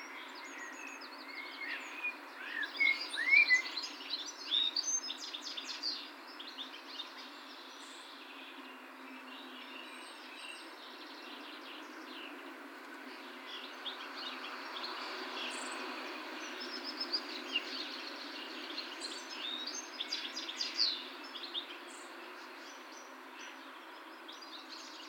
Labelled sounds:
European Goldfinch (Carduelis carduelis)